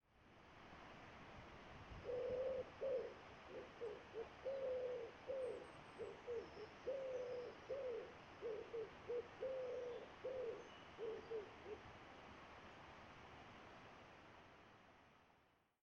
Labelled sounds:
Common Wood Pigeon (Columba palumbus)
- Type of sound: song
- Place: Alvega e Concavada (near Concavada), Abrantes, Santarém, Portugal
- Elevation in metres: 60
- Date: 2021-02-17 14:00